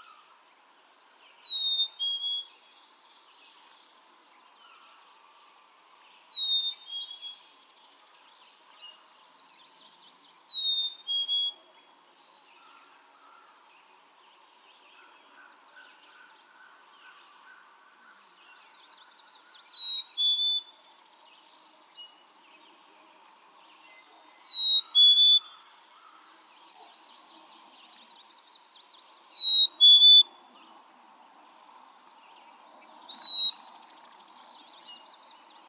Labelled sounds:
Black-capped Chickadee (Poecile atricapillus)